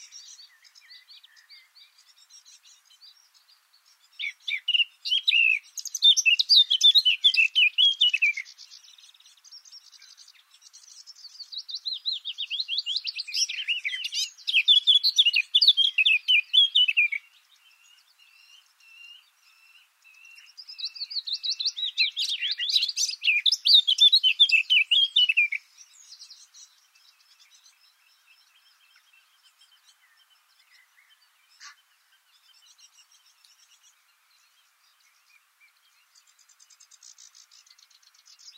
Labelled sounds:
Eurasian Blackcap (Sylvia atricapilla)
- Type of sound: song